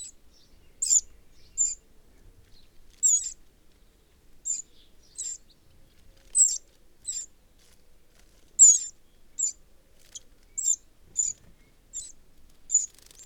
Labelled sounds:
Eurasian Wren (Troglodytes troglodytes)
- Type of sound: call